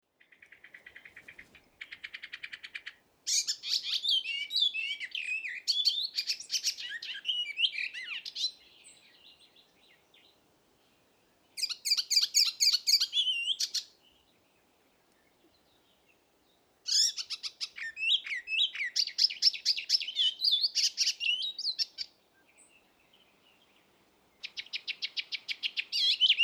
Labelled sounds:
Icterine Warbler (Hippolais icterina)
- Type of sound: song
- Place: Høsbjør, Ringsaker, County of Hedmark, Norway
- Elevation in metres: 150
- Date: 2017-06-18 12:52